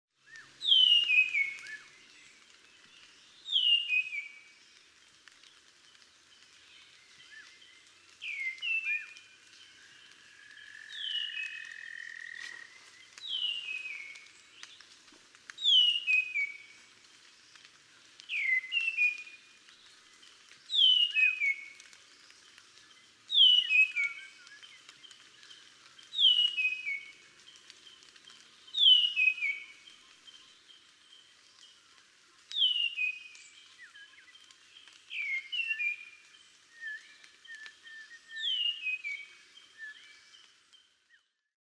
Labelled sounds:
Spotted Ground Thrush (Geokichla guttata)
- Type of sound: song
- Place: Dlinza Forest Nature Reserve, Kwazulu-Natal, South Africa
- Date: 2014-11-01 07:00